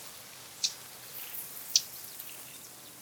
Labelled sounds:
Dusky Warbler (Phylloscopus fuscatus)
- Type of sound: call
- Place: Ponta d'Erva Road, Vila Franca de Xira, Lisboa, Portugal
- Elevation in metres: 0
- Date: 2024-01-23 14:30